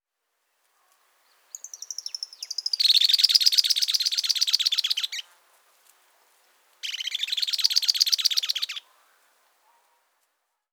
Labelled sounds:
Dusky-tailed Canastero (Pseudasthenes humicola)
- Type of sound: song
- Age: adult
- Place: Cerro La Campana - Santa Cecilia, Chile
- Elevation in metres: 360
- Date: 2024-01-21 19:30
- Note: ZOOM0001_Tr1 - Canastero Chileno 1.wav